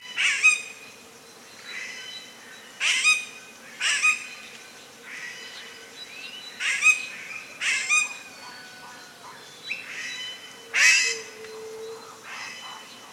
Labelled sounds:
Mexican Cacique (Cassiculus melanicterus)
- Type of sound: call
- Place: La Bajada, Nayarit, Mexico
- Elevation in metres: 50
- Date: 2002-04-01 08:30
- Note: ID certainty 100%. (Archiv. tape 145 side A track 31 seq. A)